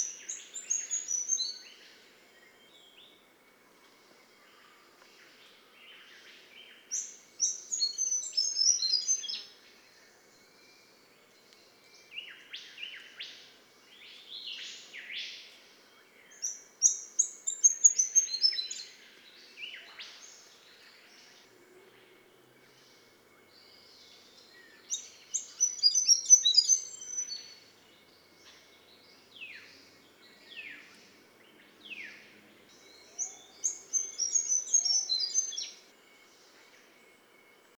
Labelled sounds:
Rufous Fantail (Rhipidura rufifrons)
- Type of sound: song